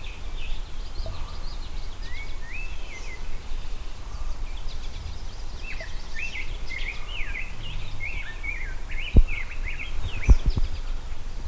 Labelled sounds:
Rose-breasted Grosbeak (Pheucticus ludovicianus)
- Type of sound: song